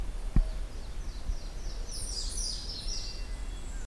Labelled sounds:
Slate-throated Whitestart (Myioborus miniatus)
- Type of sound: song
- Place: Cusuco National Park, Honduras
- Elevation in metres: 650
- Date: 2016-03-15 08:00